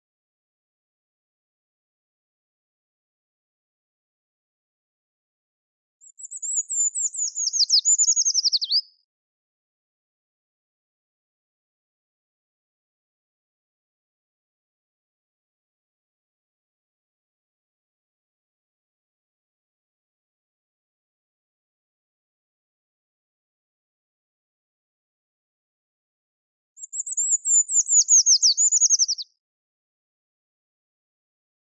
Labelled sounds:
Eurasian Treecreeper (Certhia familiaris)
- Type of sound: song